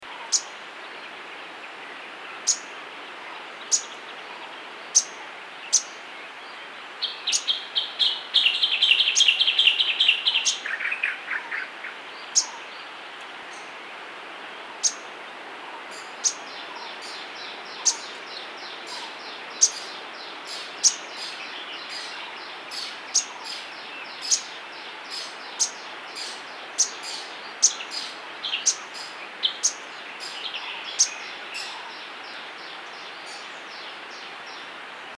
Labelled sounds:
Thick-billed Flowerpecker (Dicaeum agile)
- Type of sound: call
- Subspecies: agile
- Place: Chinnar Wildlife Sanctuary area, Idukki, Kerala, India
- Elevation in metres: 750
- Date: 2016-02-06 07:30